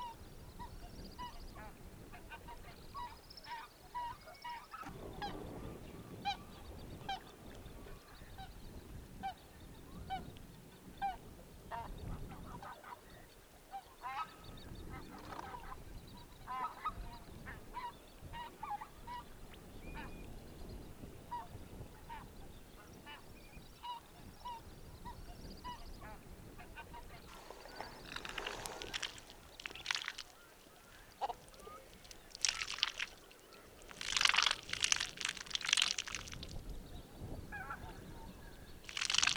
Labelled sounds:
Baikal Teal (Sibirionetta formosa)
- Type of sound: call